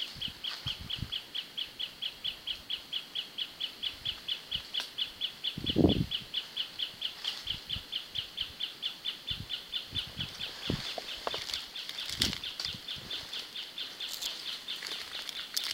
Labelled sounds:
Magdalena Tapaculo (Scytalopus rodriguezi)
- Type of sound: song